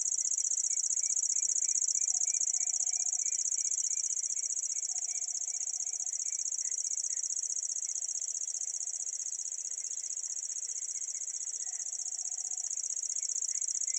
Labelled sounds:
Lanceolated Warbler (Locustella lanceolata)
- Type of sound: song